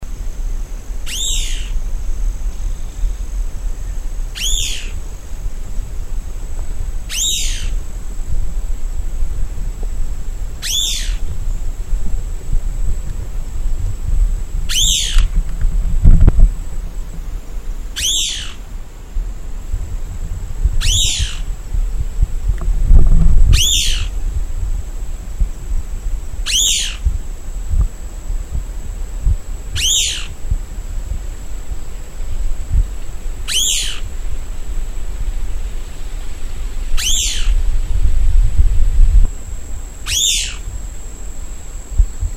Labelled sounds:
Large-tailed Antshrike (Mackenziaena leachii)
- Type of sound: call
- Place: Ijuí, Rio Grande do Sul, Brazil
- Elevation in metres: 320
- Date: 2011-03-30 08:00